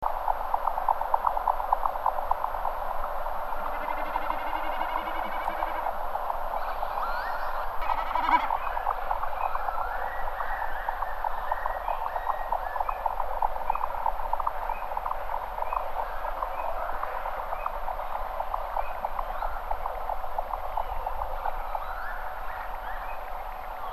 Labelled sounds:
Jack Snipe (Lymnocryptes minimus)
- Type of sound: song
- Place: Jukajoki, Joensuu, Finland
- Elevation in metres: 90
- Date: 1985-05-18 00:30